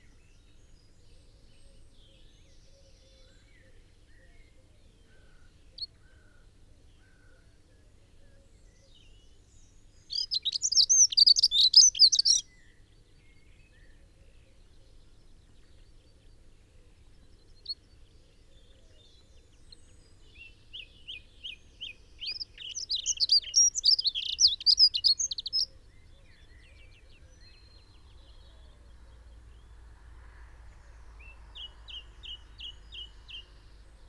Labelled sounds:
Dunnock (Prunella modularis)
- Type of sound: song